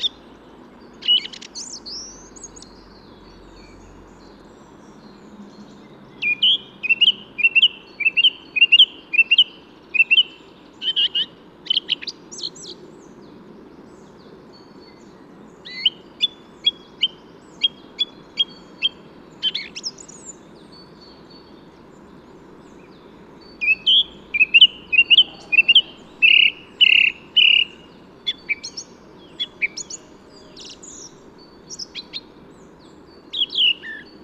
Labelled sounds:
Song Thrush (Turdus philomelos)
- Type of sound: song